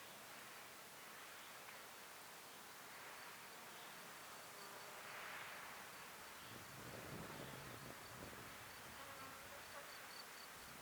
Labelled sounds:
Lesser Whitethroat (Curruca curruca)
- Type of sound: song